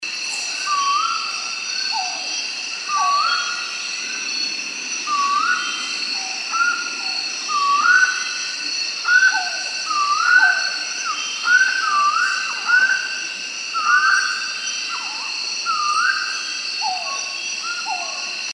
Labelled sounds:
Pacific Koel (Eudynamys orientalis)
- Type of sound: call
- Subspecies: cyanocephalus
- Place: Ok Ma road, Tabubil, Western Province, Papua New Guinea
- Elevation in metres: 700
- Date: 2007-06-19 06:20